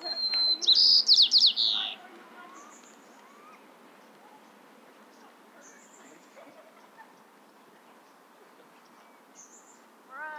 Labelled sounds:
White-crowned Sparrow (Zonotrichia leucophrys)
- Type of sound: song